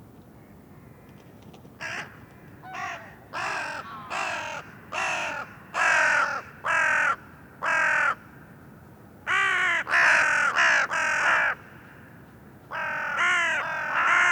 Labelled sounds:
Carrion Crow (Corvus corone)
- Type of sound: call